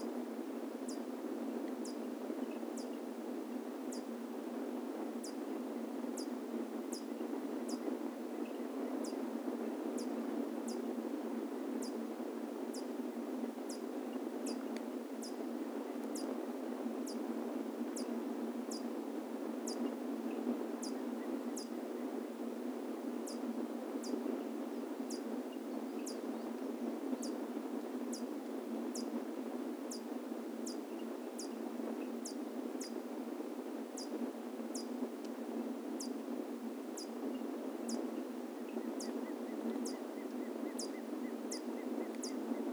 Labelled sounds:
Glowing Puffleg (Eriocnemis vestita)
- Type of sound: song